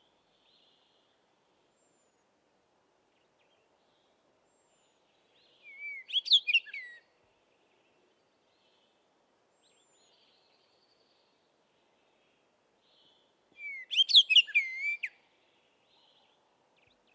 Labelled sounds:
Cape Rock Thrush (Monticola rupestris)
- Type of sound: song